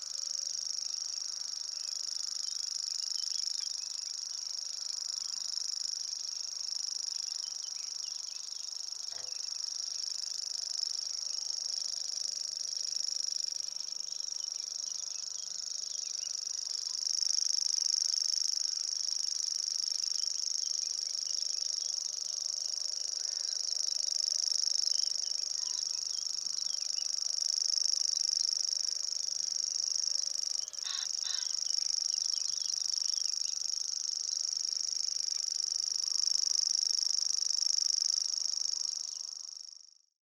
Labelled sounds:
Common Grasshopper Warbler (Locustella naevia)
- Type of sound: song